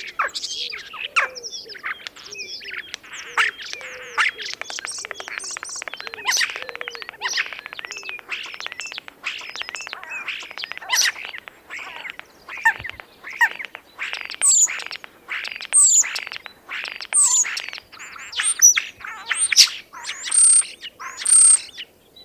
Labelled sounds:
Common Starling (Sturnus vulgaris)
- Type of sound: song